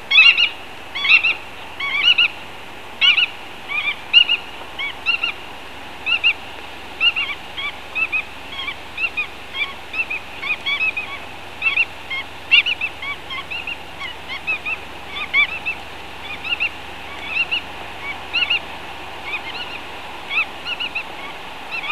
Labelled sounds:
Bar-tailed Godwit (Limosa lapponica)
- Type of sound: nocturnal flight call